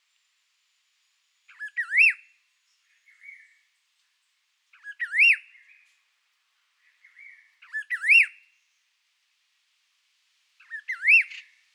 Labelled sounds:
Silver-eared Laughingthrush (Trochalopteron melanostigma)
- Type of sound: call